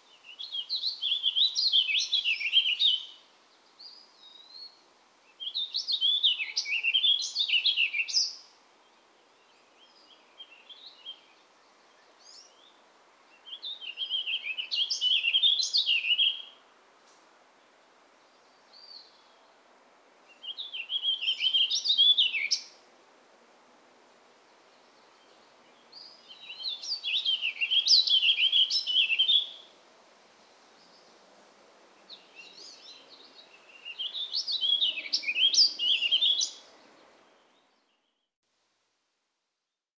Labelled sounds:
Warbling Vireo (Vireo gilvus)
- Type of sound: song